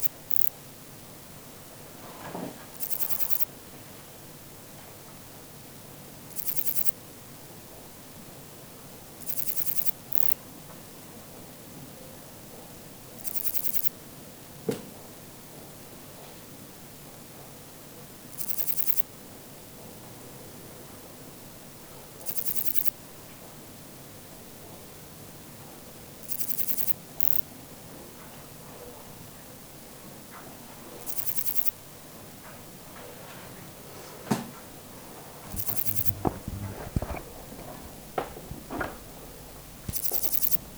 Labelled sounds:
Platycleis falx
- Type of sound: calling song